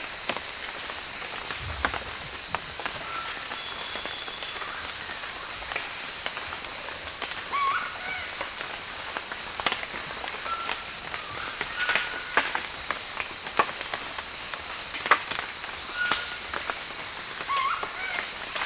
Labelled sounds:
Scaly-breasted Woodpecker (Celeus grammicus)
- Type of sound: song